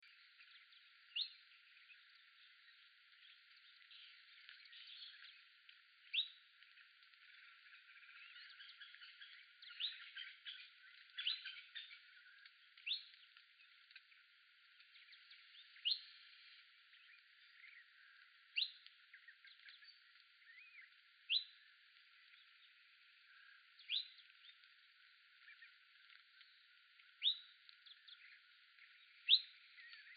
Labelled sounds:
Streak-backed Oriole (Icterus pustulatus)
- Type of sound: call
- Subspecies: pustulatus
- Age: adult
- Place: Rancho Tierra Colorada, Mexico
- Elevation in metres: 800
- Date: 2021-09-21 07:30